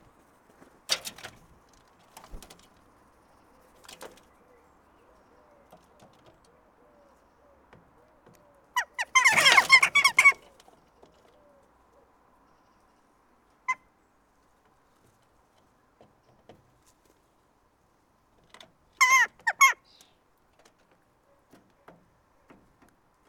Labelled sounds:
Western Jackdaw (Coloeus monedula)
- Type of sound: call